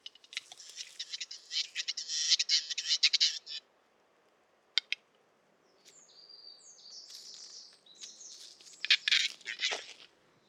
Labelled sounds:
Western Capercaillie (Tetrao urogallus)
- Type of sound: song
- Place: Bellefontaine, Jura, Bourgogne-Franche-Comté, France
- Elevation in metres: 1300
- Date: 2021-04-19 06:30